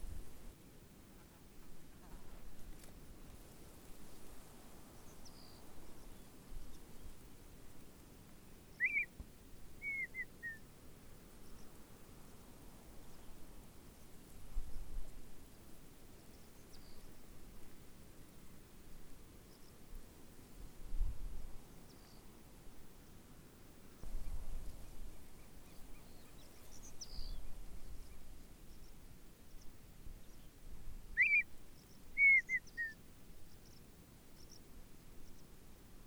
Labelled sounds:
Red-winged Tinamou (Rhynchotus rufescens)
- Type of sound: song
- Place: Estancia La Aurora del Palmar, Ubajay, Entre Rios, Argentina
- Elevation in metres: 40
- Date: 2011-08-27 10:00